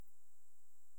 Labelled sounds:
Dark Bush-cricket (Pholidoptera griseoaptera)
- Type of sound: calling song
- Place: Vaals, Vijlen, Groenenweg, Netherlands
- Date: 2017-09-17 02:00